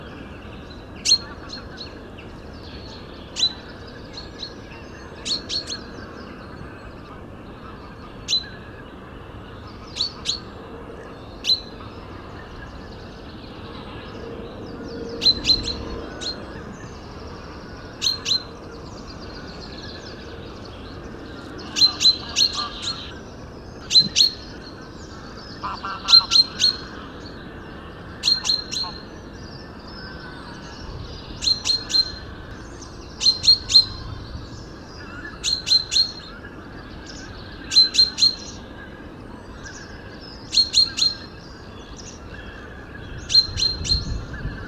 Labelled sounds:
Common Chaffinch (Fringilla coelebs)
- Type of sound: call
- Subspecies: coelebs
- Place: Lexmond, Vijfheerenlanden, Utrecht, Netherlands
- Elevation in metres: 0
- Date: 2022-03-13 07:15